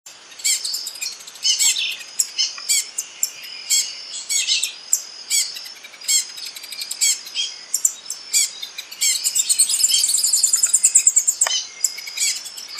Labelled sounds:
Rufous-headed Tanager (Hemithraupis ruficapilla)
- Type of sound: alarm call, song
- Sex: female, male
- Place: Vila residencial usina GPS Copel, Antonina, Paraná, Brazil
- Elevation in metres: 130
- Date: 2017-11-06 09:16